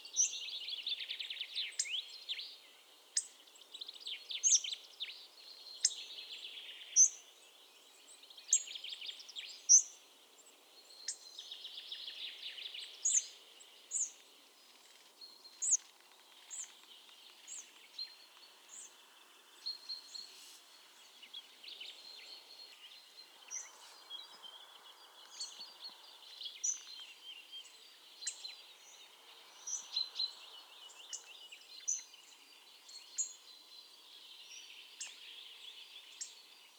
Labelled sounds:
Hawfinch (Coccothraustes coccothraustes)